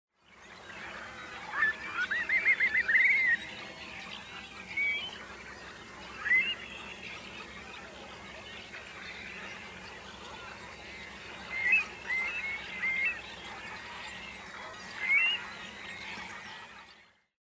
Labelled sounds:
Long-billed Curlew (Numenius americanus)
- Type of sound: call
- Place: Calipatria, Imperial County, California, United States
- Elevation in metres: -50
- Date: 2013-03-13 17:56
- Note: birds in field with Red-winged Blackbirds